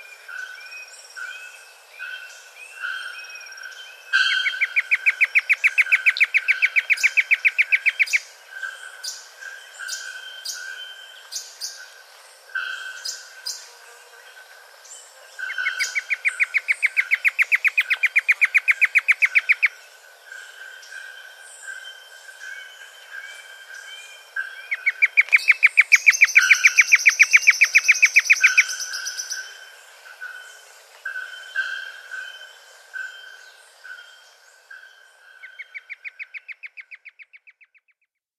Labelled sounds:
Black-hooded Antwren (Formicivora erythronotos)
- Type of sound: song